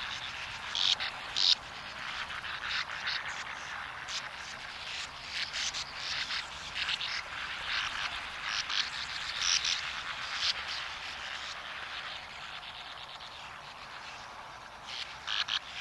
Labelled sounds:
Sand Martin (Riparia riparia)